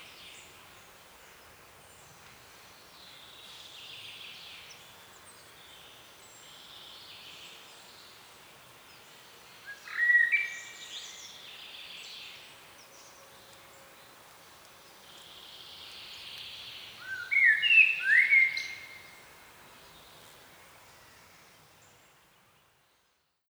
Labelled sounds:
Common Blackbird (Turdus merula)
- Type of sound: song